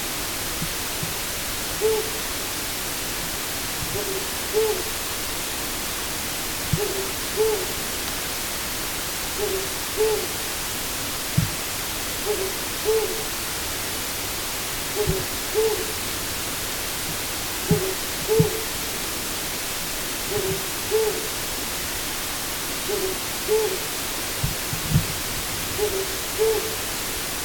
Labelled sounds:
Flammulated Owl (Psiloscops flammeolus)
- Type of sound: song